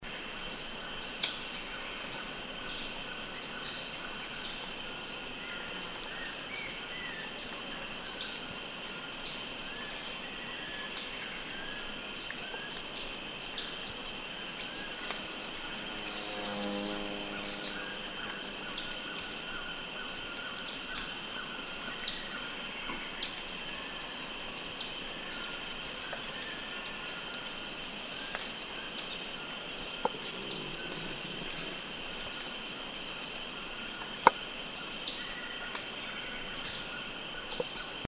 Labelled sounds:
Para Gnatcatcher (Polioptila paraensis)
- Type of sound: canto
- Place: Acampamento do IFT - M1, Paragominas-PA, Pará, Brazil
- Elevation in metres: 159
- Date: 2017-04-11 08:25
- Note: perch-height:30m; distance to observer:30m; habitat:Amazônia - Centro Belém; recorder:Sony PCM-M10; microphone:Sennheiser ME-066; volume setting:7.; weather:Ensolarado